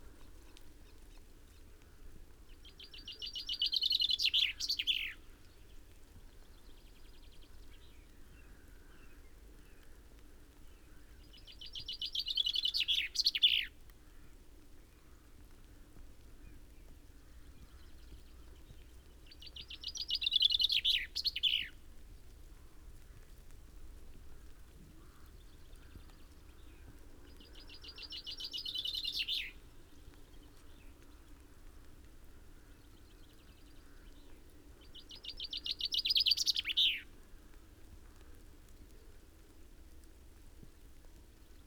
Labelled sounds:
Common Chaffinch (Fringilla coelebs)
- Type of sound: song
- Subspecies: coelebs
- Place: Ryedale District, (near Helperthorpe), North Yorkshire, England, United Kingdom
- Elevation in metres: 80
- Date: 2021-03-04 06:58